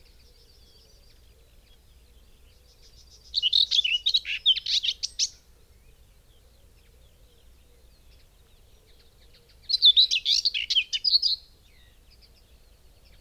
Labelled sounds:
Common Whitethroat (Curruca communis)